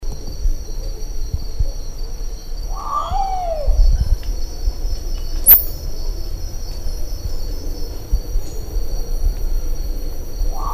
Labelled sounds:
Long-tailed Potoo (Nyctibius aethereus)
- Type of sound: song
- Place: Brazil Floresta Amazonica Hotel, Alta Floresta, MT, Brazil
- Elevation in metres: 280
- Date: 2006-06-01 04:30